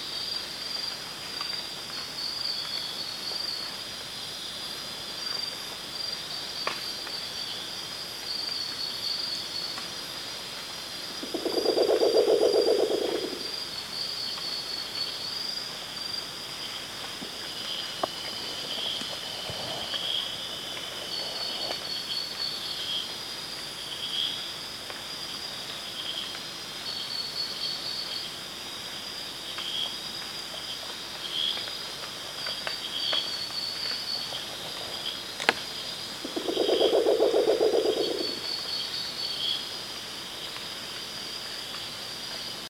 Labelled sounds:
Band-bellied Owl (Pulsatrix melanota)
- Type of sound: song